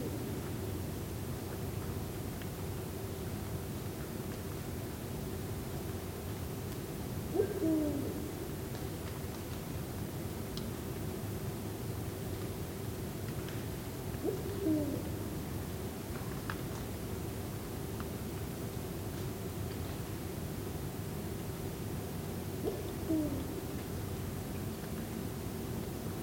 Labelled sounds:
Eurasian Eagle-Owl (Bubo bubo)
- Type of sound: song